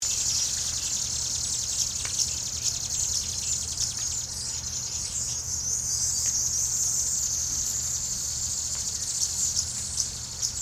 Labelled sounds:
Black-capped Tanager (Stilpnia heinei)
- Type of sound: call, flock
- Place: RNA El Dorado, Sierra de Santa Marta, Magdalena, Colombia
- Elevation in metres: 2000
- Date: 2019-10-20 14:30
- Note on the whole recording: About 25m away in cloud forest. Strange hissing and high-pitched chirping type calls of a flock of about 20 birds